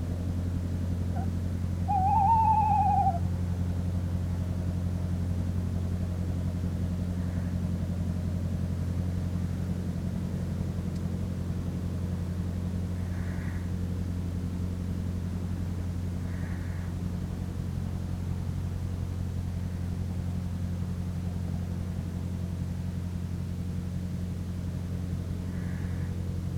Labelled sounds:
Tawny Owl (Strix aluco)
- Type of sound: song